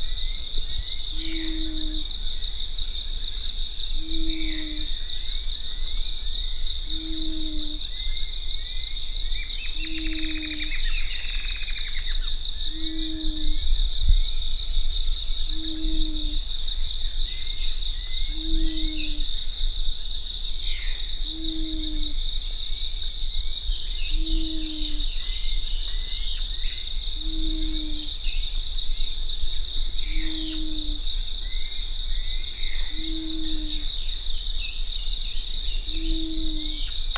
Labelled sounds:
Ruddy Quail-Dove (Geotrygon montana)
- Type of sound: song